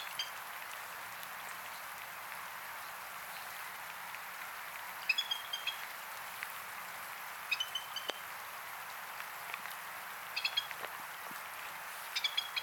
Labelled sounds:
Virginia Rail (Rallus limicola)
- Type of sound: call